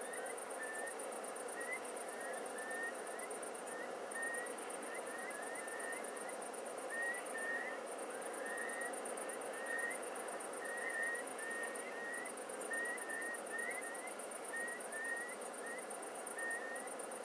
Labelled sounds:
Eurasian Curlew (Numenius arquata)
- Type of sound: nocturnal flight call